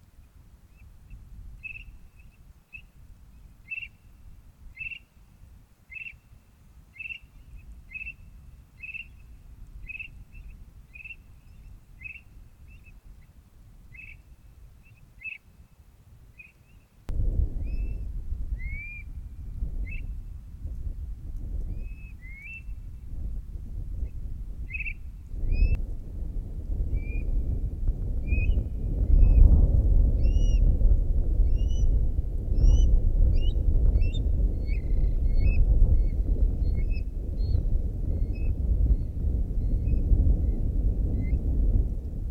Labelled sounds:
Eurasian Stone-curlew (Burhinus oedicnemus)